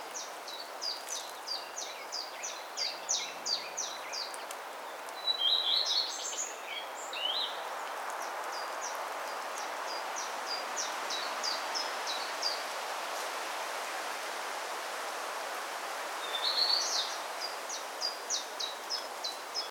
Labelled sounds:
Common Redstart (Phoenicurus phoenicurus)
- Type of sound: song